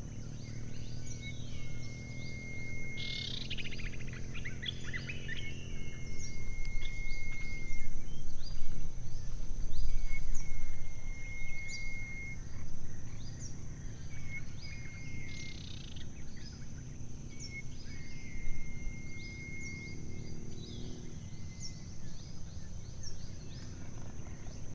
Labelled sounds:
Common Iora (Aegithina tiphia)
- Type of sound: song